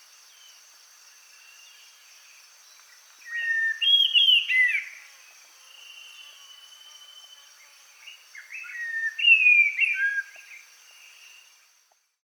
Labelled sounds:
Miombo Rock Thrush (Monticola angolensis)
- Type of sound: song